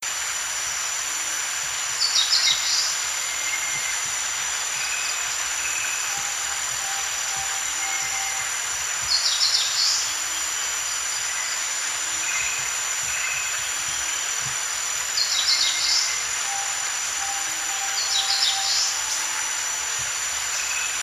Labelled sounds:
Eastern Crowned Warbler (Phylloscopus coronatus)
- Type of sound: song
- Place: Mersing (near Endau), Johor, Malaysia
- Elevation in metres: 10
- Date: 2018-03-11 08:30